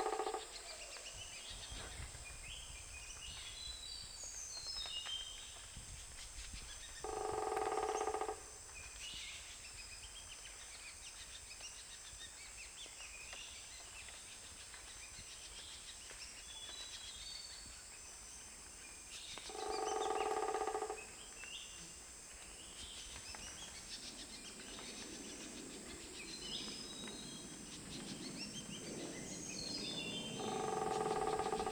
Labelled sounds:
Bamboo Woodpecker (Gecinulus viridis)
- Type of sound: drumming